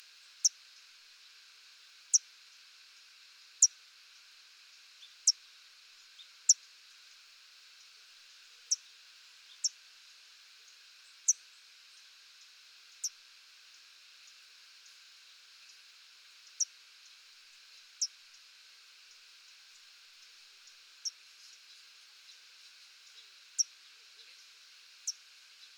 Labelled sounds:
Yellow-eyed Junco (Junco phaeonotus)
- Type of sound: call
- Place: Magdalena Contreras (near Ciudad de México), Ciudad de México, Mexico
- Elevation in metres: 2600
- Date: 2023-02-06 10:00
- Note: remove low frequence noise, normalize at -10db